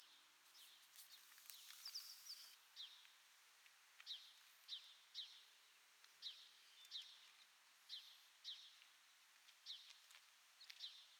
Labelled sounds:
House Sparrow (Passer domesticus)
- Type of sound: call, unusual squeak call
- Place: Fort Collins, Larimer County, Colorado, United States
- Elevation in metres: 1600
- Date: 2017-07-26 08:20